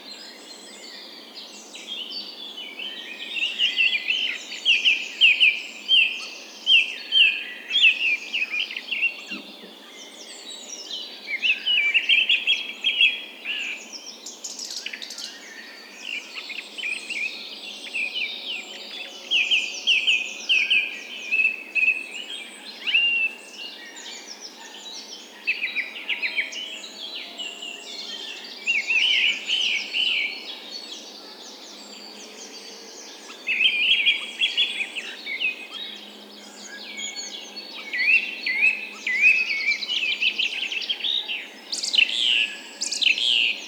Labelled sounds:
Song Thrush (Turdus philomelos)
- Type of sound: song